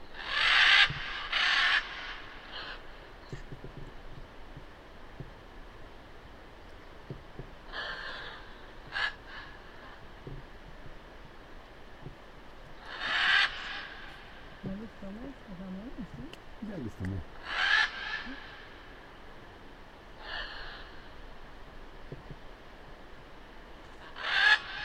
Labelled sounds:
Military Macaw (Ara militaris)
- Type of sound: call
- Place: canyon del sabino Santa María Tecomavaca, Santa María Tecomavaca, Oaxaca, Mexico
- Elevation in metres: 650
- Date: 2017-07-29 10:30
- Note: wildtronics mono amplified DR 05 bird perched